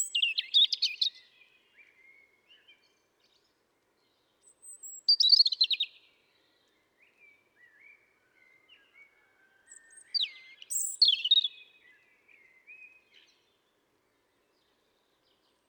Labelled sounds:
European Robin (Erithacus rubecula)
- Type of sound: song